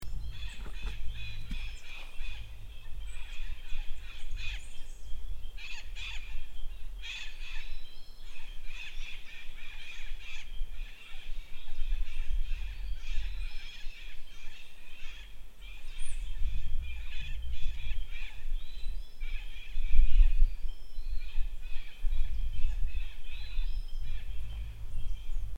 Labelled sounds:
Golden-plumed Parakeet (Leptosittaca branickii)
- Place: Santa Rosa de Cabal, Risaralda, Colombia
- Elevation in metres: 2400
- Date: 2023-02-10 11:00